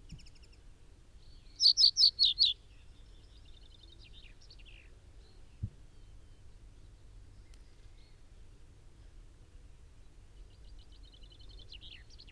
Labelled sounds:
Common Reed Bunting (Emberiza schoeniclus)
- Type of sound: song